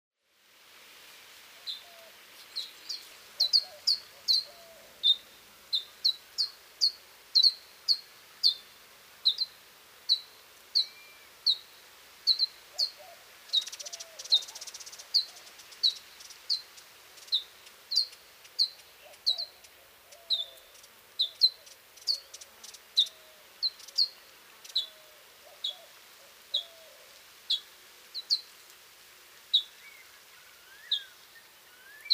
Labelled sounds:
Abert's Towhee (Melozone aberti)
- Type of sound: call
- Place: by bridge on Bridge Road, Tubac, Arizona, United States
- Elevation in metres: 950
- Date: 2013-04-29 13:23